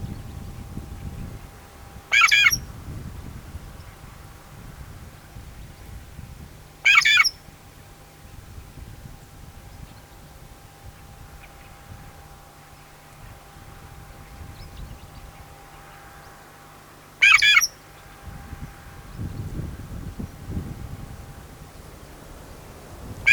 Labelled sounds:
Chinese Grey Shrike (Lanius sphenocercus)
- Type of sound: call